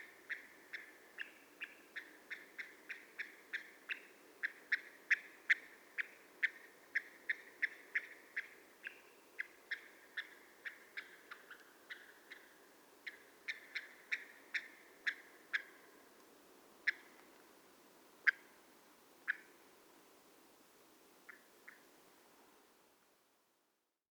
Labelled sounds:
European Nightjar (Caprimulgus europaeus)